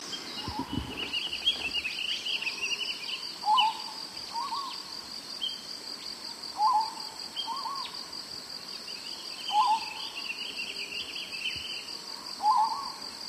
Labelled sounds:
Timor Blue Flycatcher (Cyornis hyacinthinus)
- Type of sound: song
- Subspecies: hyacinthinus
- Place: Foho Lulik, Tilomar, Suai, East Timor
- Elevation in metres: 80
- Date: 2005-05-04 09:00